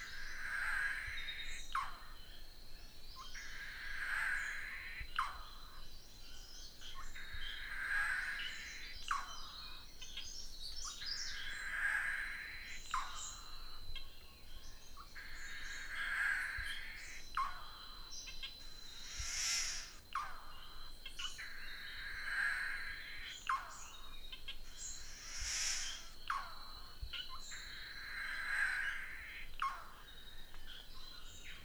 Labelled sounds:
Hooded Whistler (Pachycephala implicata)
- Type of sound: song